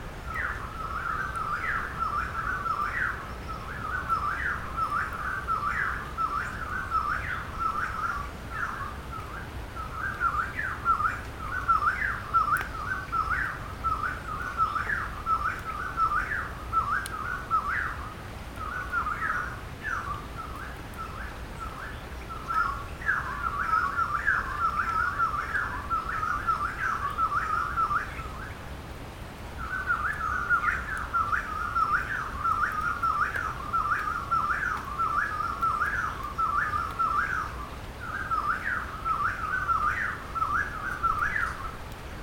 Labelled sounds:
Spotted Wood Quail (Odontophorus guttatus)
- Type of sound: song